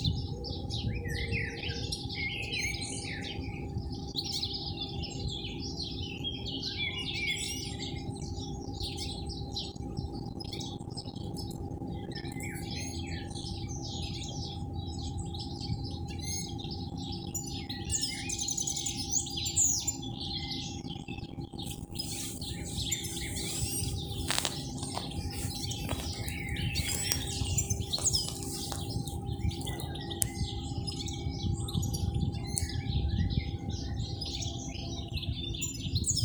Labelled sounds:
European Goldfinch (Carduelis carduelis)